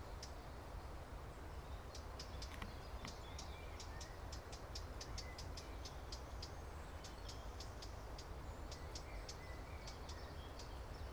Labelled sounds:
Eurasian Blackcap (Sylvia atricapilla)
- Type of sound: call
- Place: Arrondissement de Châteaulin (near Landeleau), Finistère, Bretagne, France
- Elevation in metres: 110
- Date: 2023-04-03 10:00
- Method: in the hand